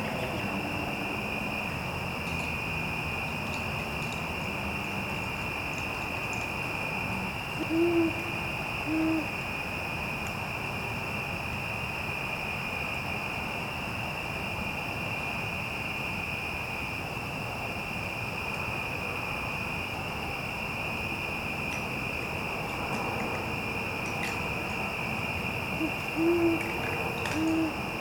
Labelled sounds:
Great Horned Owl (Bubo virginianus)
- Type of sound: call